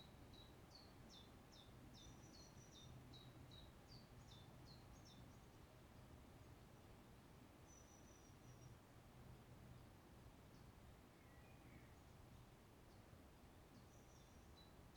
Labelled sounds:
Common Chiffchaff (Phylloscopus collybita)